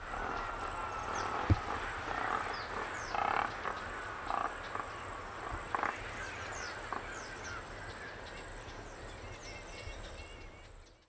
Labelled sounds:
Great White Pelican (Pelecanus onocrotalus)
- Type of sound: flight call
- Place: Djoudj NP (Gainthe et Khar), Saint-Louis, Senegal
- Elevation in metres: 5
- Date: 2016-11-17 09:30
- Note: About ten birds in flight